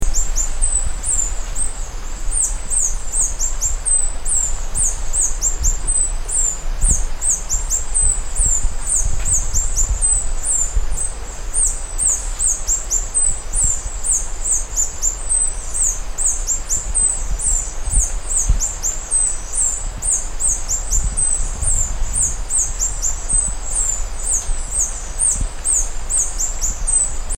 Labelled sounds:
Reddish Hermit (Phaethornis ruber)
- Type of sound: song
- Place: Careiro, Amazonas, Brazil
- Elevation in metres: 20
- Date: 2010-06-06 10:00